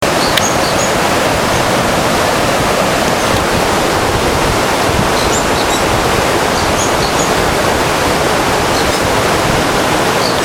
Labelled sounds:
Crested Ant Tanager (Habia cristata)
- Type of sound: song
- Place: Frontino, Antioquia, Colombia
- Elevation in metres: 1500
- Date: 2018-02-25 02:30